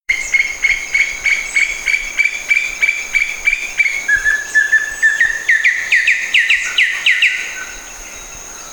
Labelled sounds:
Sri Lanka Spurfowl (Galloperdix bicalcarata)
- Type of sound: call
- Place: Ratnapura, Sabaragamuwa Province, Sri Lanka
- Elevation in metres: 380
- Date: 2018-07-22 08:30